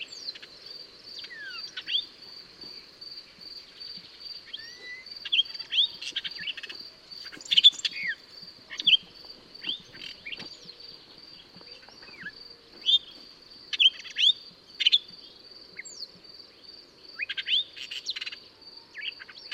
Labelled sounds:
Hooded Oriole (Icterus cucullatus)
- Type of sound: dawn song